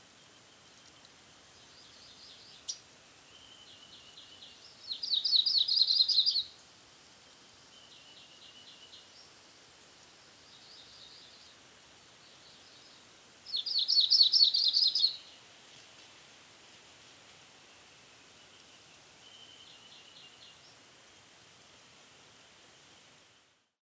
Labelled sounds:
Audubon's Warbler (Setophaga auduboni)